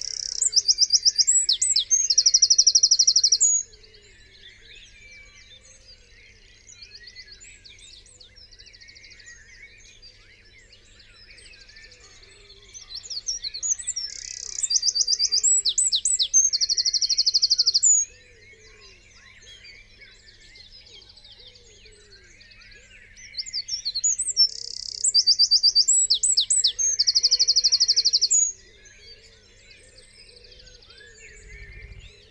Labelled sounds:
Eurasian Wren (Troglodytes troglodytes)
- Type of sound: song